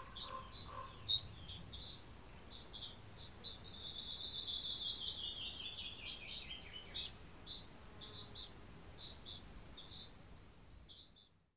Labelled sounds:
Canyon Wren (Catherpes mexicanus)